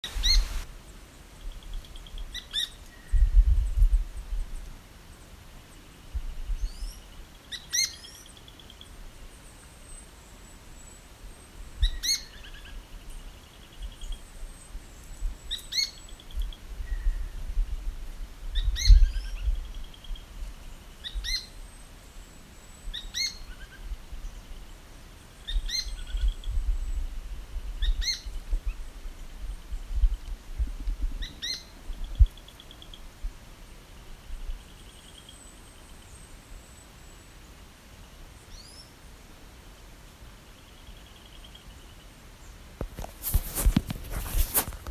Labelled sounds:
Azara's Spinetail (Synallaxis azarae)
- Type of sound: song
- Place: Wayqecha Research Station, Manu Road, Peru
- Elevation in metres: 2900
- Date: 2018-08-24 08:00